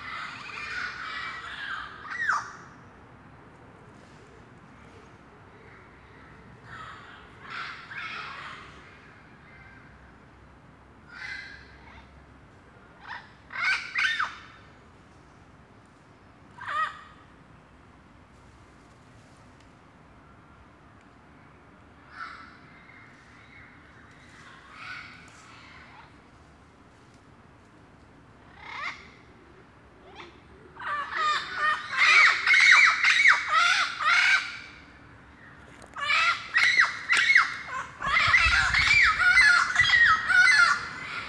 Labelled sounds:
Yellow-headed Amazon (Amazona oratrix)
- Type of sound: call